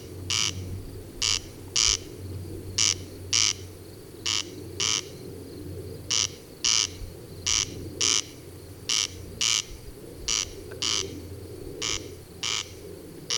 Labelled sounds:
Corn Crake (Crex crex)
- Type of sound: song